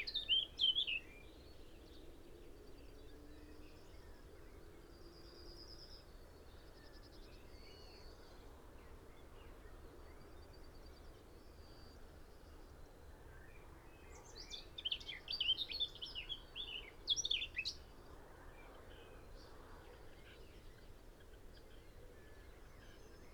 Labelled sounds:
European Robin (Erithacus rubecula)
- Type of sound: song